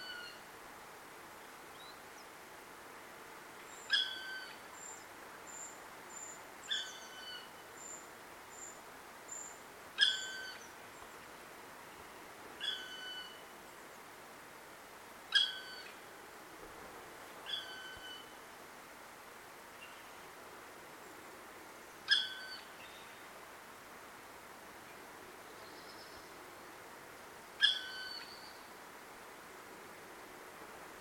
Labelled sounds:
Black Woodpecker (Dryocopus martius)
- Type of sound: song